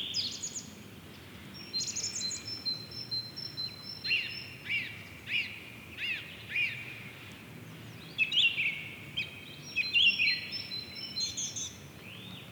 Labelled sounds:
Song Thrush (Turdus philomelos)
- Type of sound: song